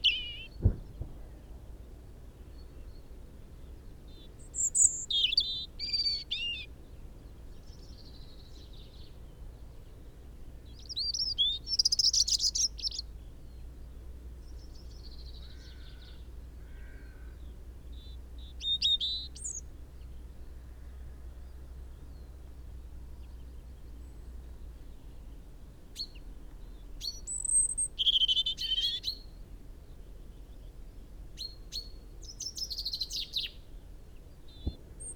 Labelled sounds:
European Robin (Erithacus rubecula)
- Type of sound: song